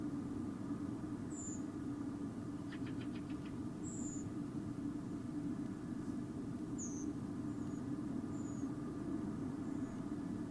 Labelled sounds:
Fieldfare (Turdus pilaris)
- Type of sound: nocturnal flight call
- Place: Ireland (near Waterford), Kilkenny, County Kilkenny, Ireland
- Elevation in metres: 40
- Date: 2020-10-22 23:36